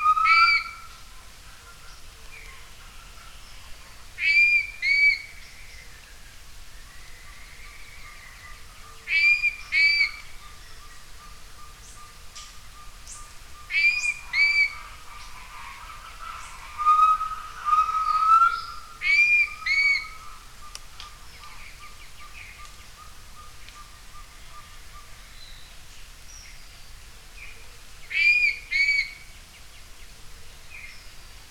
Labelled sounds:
Helmeted Manakin (Antilophia galeata)
- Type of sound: ID certainty 100%. (Archiv. tape 378 side B track 38 seq. C)